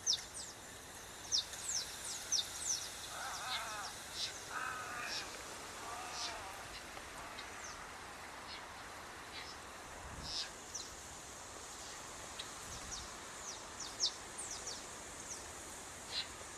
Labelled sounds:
Black-headed Weaver (Ploceus melanocephalus)
- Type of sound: call